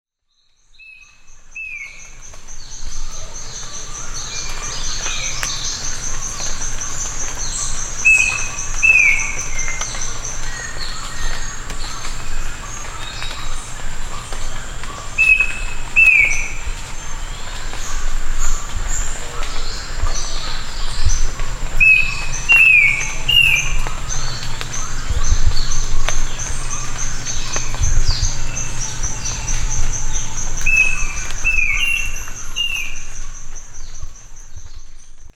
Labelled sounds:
Chestnut-backed Antbird (Poliocrania exsul)
- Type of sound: call
- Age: adult
- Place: Panama Rainforest Discovery Centre, Panama
- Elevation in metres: 70
- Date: 2016-10-29 07:42